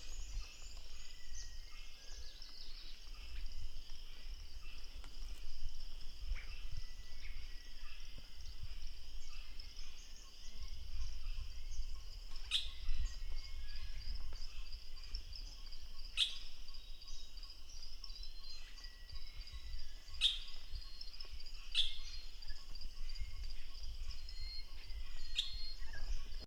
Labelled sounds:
Velvet-mantled Drongo (Dicrurus modestus)
- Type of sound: call